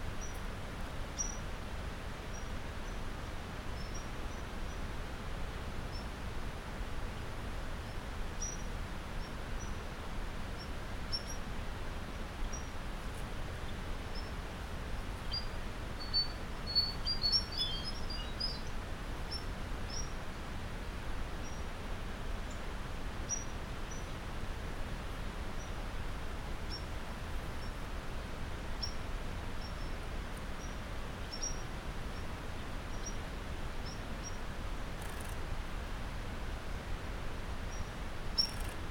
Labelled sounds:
Sharpe's Starling (Poeoptera sharpii)